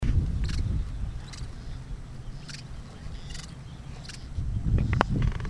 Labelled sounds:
Yellow-breasted Crake (Laterallus flaviventer)
- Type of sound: call
- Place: Hotel Cortijo del Lago, Santa Cruz de Yojoa, Cortés, Honduras
- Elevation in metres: 650
- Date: 2016-01-17 16:00